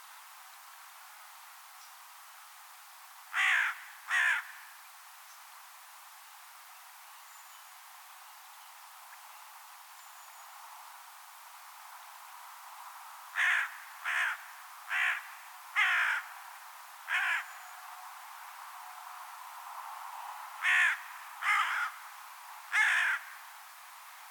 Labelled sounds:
Carrion Crow (Corvus corone)
- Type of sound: call